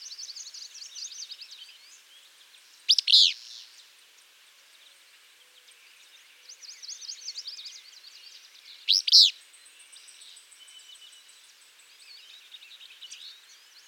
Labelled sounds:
Willow Flycatcher (Empidonax traillii)
- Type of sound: song